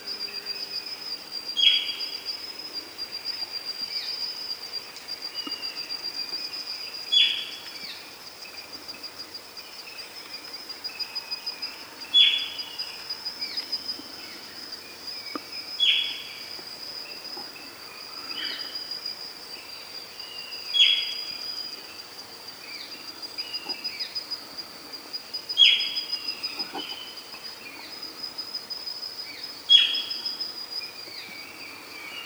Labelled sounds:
Rufous-capped Antthrush (Formicarius colma)
- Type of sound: call